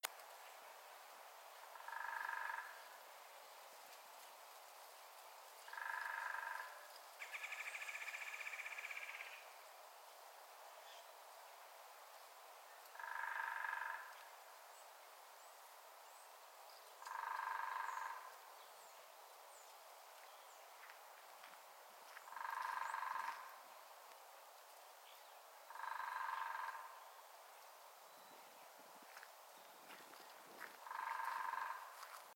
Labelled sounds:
Hairy Woodpecker (Leuconotopicus villosus)
- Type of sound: call, drumming
- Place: Secaucus, Hudson County, New Jersey, United States
- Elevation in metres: 0
- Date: 2016-11-16 13:00